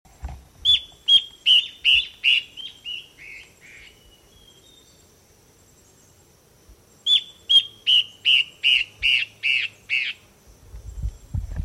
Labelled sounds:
Yellow-browed Antbird (Hypocnemis hypoxantha)
- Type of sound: song
- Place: Allpahuayo-Mishana Reserve, Loreto, Peru
- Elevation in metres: 100
- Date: 2006-01-21